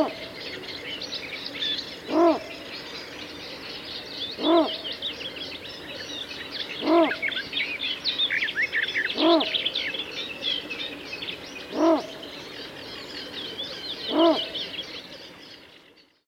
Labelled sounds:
Little Bittern (Ixobrychus minutus)
- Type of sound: song